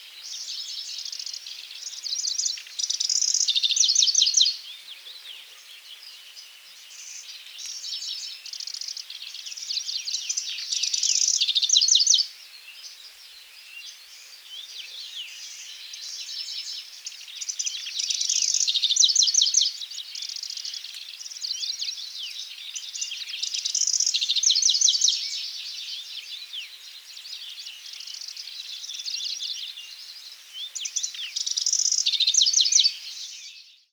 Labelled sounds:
Pallas's Grasshopper Warbler (Helopsaltes certhiola)
- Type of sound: song